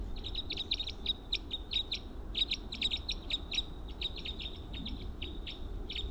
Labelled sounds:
Red Crossbill (Loxia curvirostra)
- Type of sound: flight call
- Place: Arrondissement d'Argentan (near Champsecret), Orne, Normandy, France
- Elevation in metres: 260
- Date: 2023-12-08 12:12